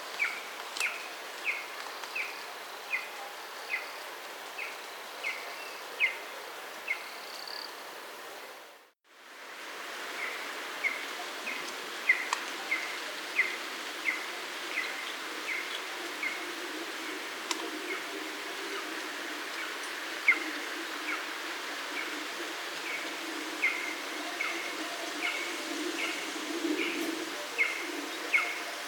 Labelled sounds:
Golden Eagle (Aquila chrysaetos)